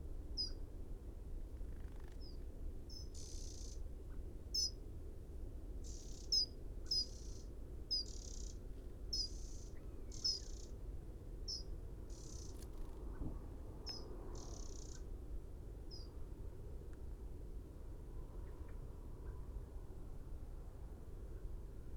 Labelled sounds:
Dunnock (Prunella modularis)
- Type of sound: alarm call